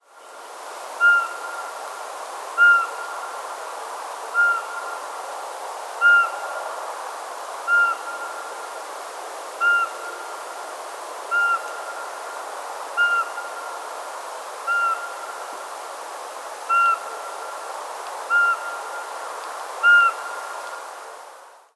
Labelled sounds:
Eurasian Pygmy Owl (Glaucidium passerinum)
- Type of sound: song
- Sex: male
- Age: adult
- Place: Ylöjärvi, Tampere, Pirkanmaa, Finland
- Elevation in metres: 110
- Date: 2023-03-17 19:00